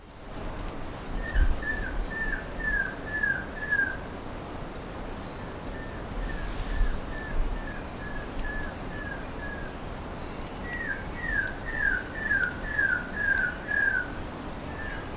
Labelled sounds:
Gorgeted Wood Quail (Odontophorus strophium)
- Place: PNN Alto Guanentá-Reserva Cachalú, Encino, Santander, Colombia
- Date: 1994-10-01